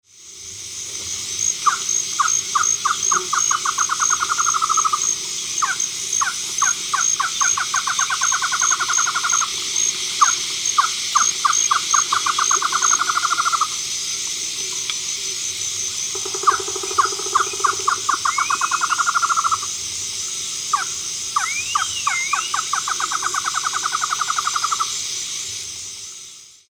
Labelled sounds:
Castelnau's Antshrike (Thamnophilus cryptoleucus)
- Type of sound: song
- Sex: male
- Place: Orellana: river island at Añangu, Ecuador
- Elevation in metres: 220
- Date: 1995-02-15 18:15